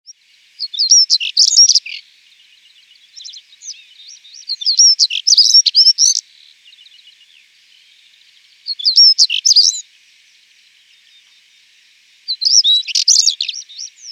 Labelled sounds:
European Stonechat (Saxicola rubicola)
- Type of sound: song
- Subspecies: rubicola
- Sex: male
- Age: adult
- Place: powiat grodziski, Mazowieckie, Poland
- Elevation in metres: 110
- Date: 2021-04-18 09:00
- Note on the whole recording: Lonely male In the background noise of working bird radar system